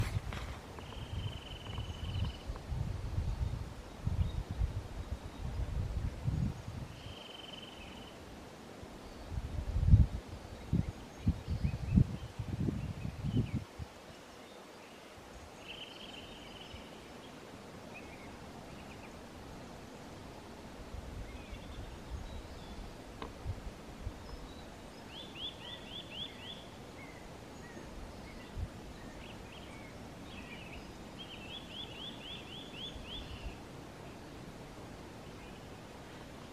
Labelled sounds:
Eurasian Nuthatch (Sitta europaea)
- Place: Debabarrena (near Mendaro), Gipuzkoa, Euskadi, Spain
- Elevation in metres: 50
- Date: 2021-02-03 09:00
- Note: Hay dos aves(o puede ser una sola). Al principio se oye un sonido como un silbato y al final un kui o tuituitui. Bosque mixto atlantico-mediterraneo